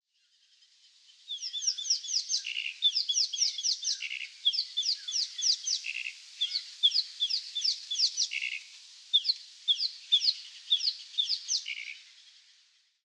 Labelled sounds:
Rattling Cisticola (Cisticola chiniana)
- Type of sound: song
- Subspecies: campestris
- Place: Kruger Park (near Kruger National Park), Mopani District Municipality, Limpopo, South Africa
- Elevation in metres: 300
- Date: 2022-12-21 13:14